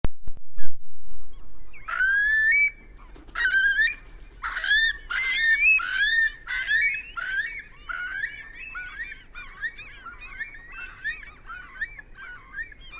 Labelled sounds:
Eurasian Curlew (Numenius arquata)
- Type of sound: alarm call, call, song
- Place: Dervaig, Argyll and Bute, Scotland, United Kingdom
- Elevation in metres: 0
- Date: 2013-04-14 04:17
- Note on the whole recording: Curlew song and calls ... not filtered ... parabolic ... wind and rain